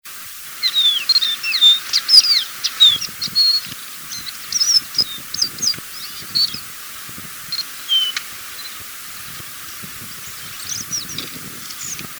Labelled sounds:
Dark-throated Seedeater (Sporophila ruficollis)
- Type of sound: song
- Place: Perdices, Gualeguaychú, Entre Ríos, Argentina
- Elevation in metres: 30
- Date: 2007-12-08 10:30